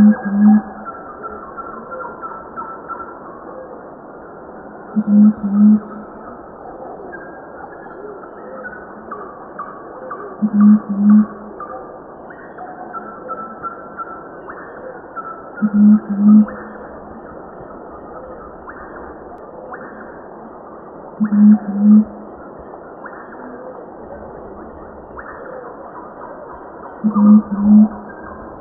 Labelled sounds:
Dark-backed Imperial Pigeon (Ducula lacernulata)
- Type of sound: song